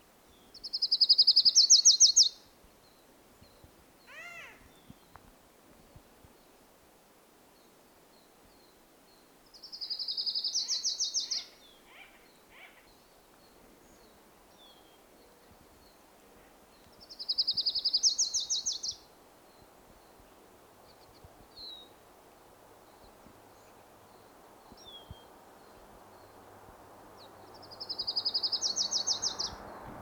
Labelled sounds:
Lucy's Warbler (Leiothlypis luciae)
- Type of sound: song
- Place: Prescott National Forest (near Prescott), Yavapai, Arizona, United States
- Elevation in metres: 1700
- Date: 2013-04-28 08:30